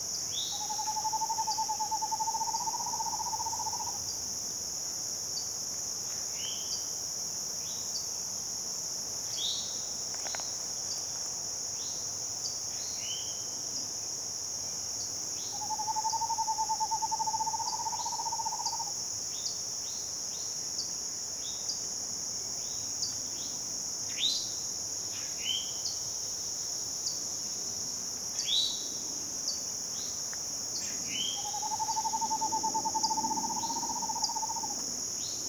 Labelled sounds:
Eastern Screech Owl (Megascops asio)
- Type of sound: song
- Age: adult
- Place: Marshall Township (near Wexford), Allegheny County, Pennsylvania, United States
- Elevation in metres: 380
- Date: 2011-08-06 09:00
- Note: Not modified. State Game Land No 203, but no exact coordinates